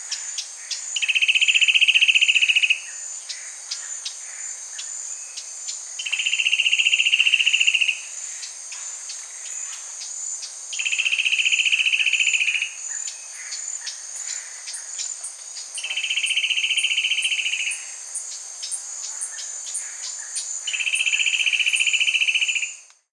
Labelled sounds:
Trilling Gnatwren (Ramphocaenus melanurus)
- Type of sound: song
- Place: Sani Lodge, Sucumbíos, Ecuador
- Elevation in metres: 240
- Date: 2019-05-18 10:00